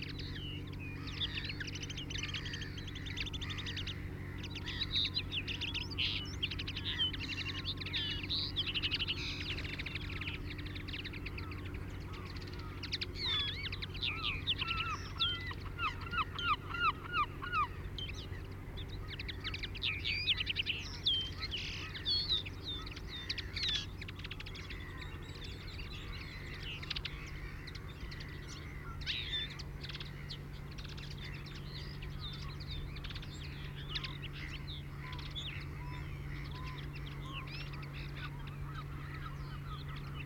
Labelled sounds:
Common Linnet (Linaria cannabina)